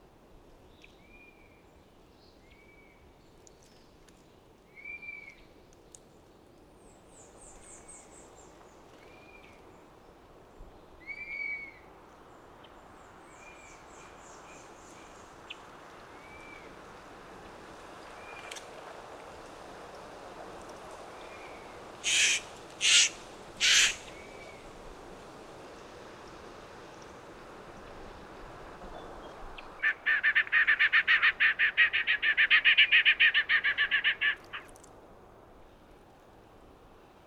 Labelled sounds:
Spotted Wren (Campylorhynchus gularis)
- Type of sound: call